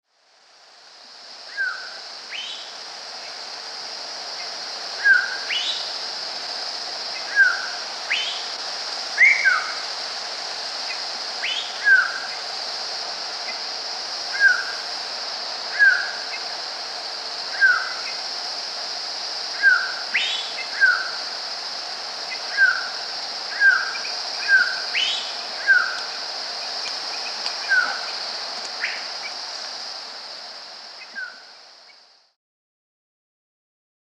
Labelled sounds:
Philippine Fairy-bluebird (Irena cyanogastra)
- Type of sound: song
- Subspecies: cyanogastra
- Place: Queson National Park, Luzon, Philippines